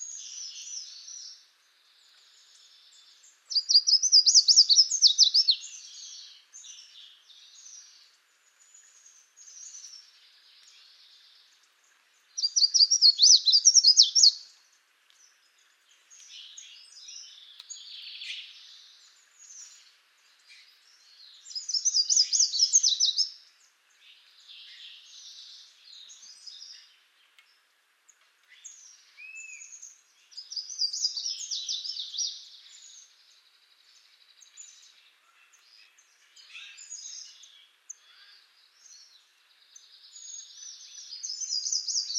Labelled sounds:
Red-faced Warbler (Cardellina rubrifrons)
- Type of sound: song